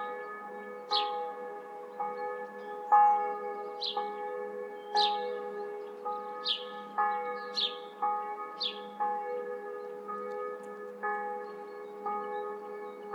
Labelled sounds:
House Sparrow (Passer domesticus)
- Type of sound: call